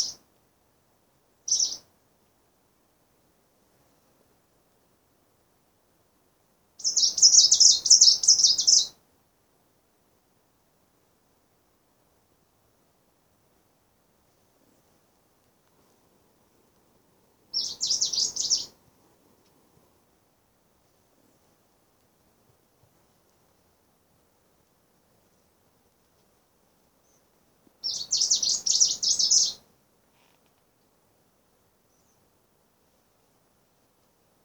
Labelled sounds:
Green Warbler (Phylloscopus nitidus)
- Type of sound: song